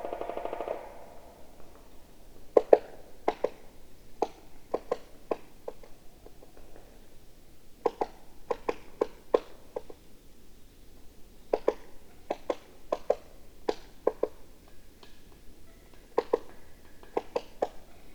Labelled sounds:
Great Spotted Woodpecker (Dendrocopos major)